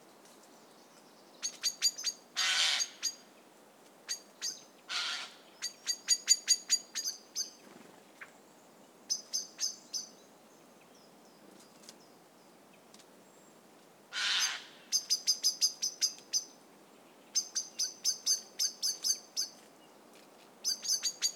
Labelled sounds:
Common Blackbird (Turdus merula)